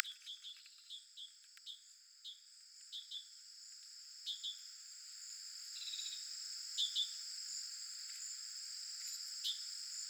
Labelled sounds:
Rose-breasted Chat (Granatellus pelzelni)
- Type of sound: call
- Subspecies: pelzelni
- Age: adult
- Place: Saül, French Guiana
- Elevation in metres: 220
- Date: 2023-05-27 09:00